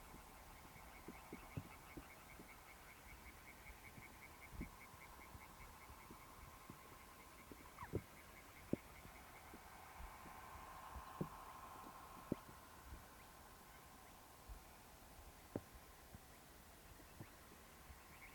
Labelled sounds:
Spotted Crake (Porzana porzana)
- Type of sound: song
- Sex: male
- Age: adult
- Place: Arrondissement d'Abbeville (near Noyelles-sur-Mer), Somme, Hauts-de-France, France
- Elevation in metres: 10
- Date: 2021-06-10 23:53